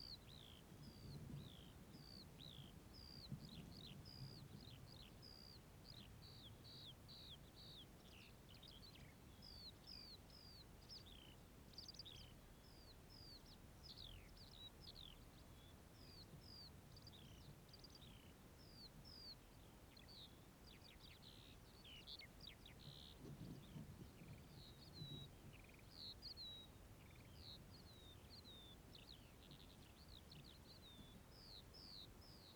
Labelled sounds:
Eurasian Skylark (Alauda arvensis)
- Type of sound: song